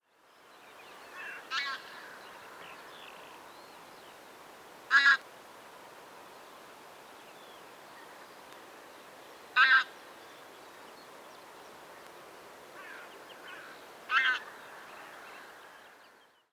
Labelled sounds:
Tundra Bean Goose (Anser serrirostris)
- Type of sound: flight call
- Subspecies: rossicus
- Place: Aardlapalu, Kastre Rural Municipality, Tartu maakond, Estonia
- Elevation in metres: 30
- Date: 2021-04-27 07:00